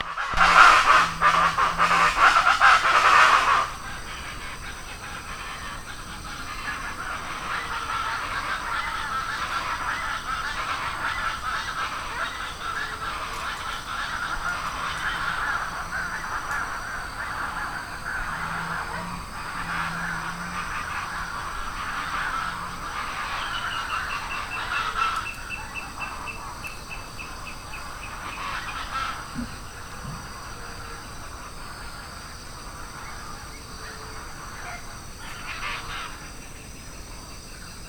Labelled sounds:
Chaco Chachalaca (Ortalis canicollis)
- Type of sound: call
- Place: Corumbá, State of Mato Grosso do Sul, Brazil
- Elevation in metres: 90
- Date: 2019-09-28 05:20